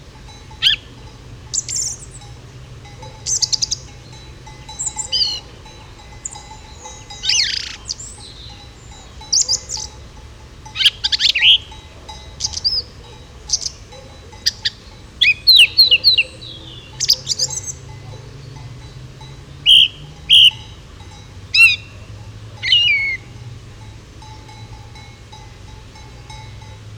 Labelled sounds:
Song Thrush (Turdus philomelos)
- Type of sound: song